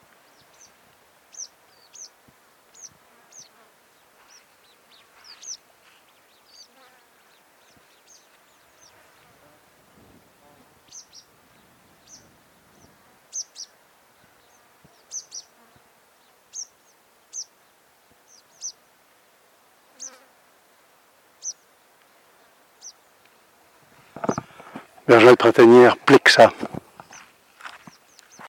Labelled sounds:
Eastern Yellow Wagtail (Motacilla tschutschensis)
- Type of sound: alarm call
- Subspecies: macronyx
- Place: Khalkhgol delta, Buir Nuur, Khalkhgol, Dornod, Mongolia
- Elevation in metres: 600
- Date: 2019-07-17 13:30